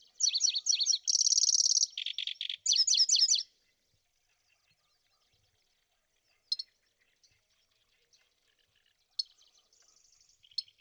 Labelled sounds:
Pallas's Grasshopper Warbler (Helopsaltes certhiola)
- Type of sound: song